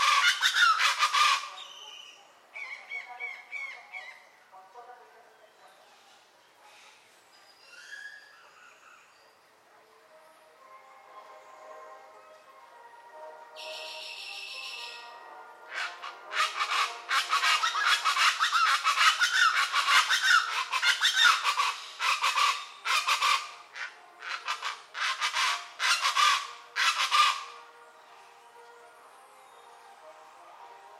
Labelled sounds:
Plain Chachalaca (Ortalis vetula)
- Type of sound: song